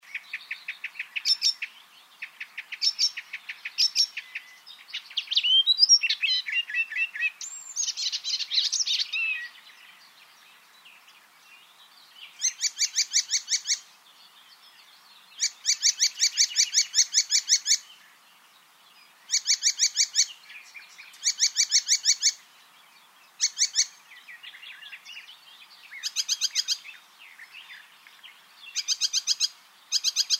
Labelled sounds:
Icterine Warbler (Hippolais icterina)
- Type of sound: Song
- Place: Golfzang, Meijendel, Wassenaar, ZH, Netherlands
- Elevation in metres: 5
- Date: 2012-05-30 05:45
- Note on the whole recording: In scrub with small trees. Recording distance ca 15m. Probably a migrant. [52.134, 4.327] Original recording lost